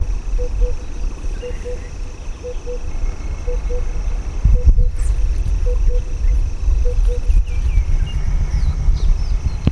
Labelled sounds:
Oriental Cuckoo (Cuculus optatus)
- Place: 田寮洋, New Taipei City, Taiwan
- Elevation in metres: 10
- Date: 2023-04-22 15:33